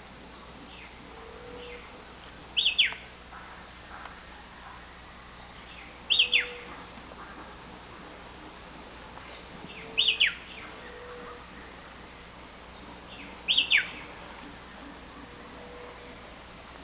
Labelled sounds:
Buff-breasted Wren (Cantorchilus leucotis)
- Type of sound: call